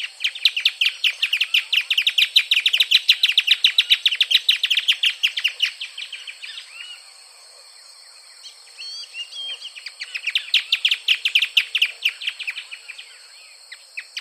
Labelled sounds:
Band-tailed Hornero (Furnarius figulus)